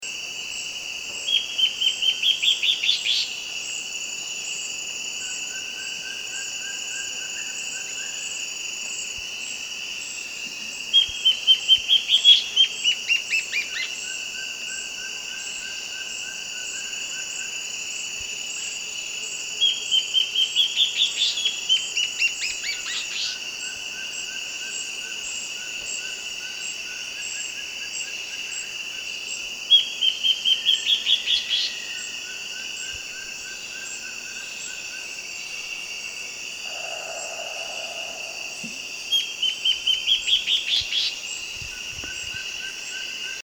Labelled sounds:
Guianan Warbling Antbird (Hypocnemis cantator)
- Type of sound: song
- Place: Sarakreek, Brokopondo, Suriname
- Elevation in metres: 80
- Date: 2016-02-05 07:00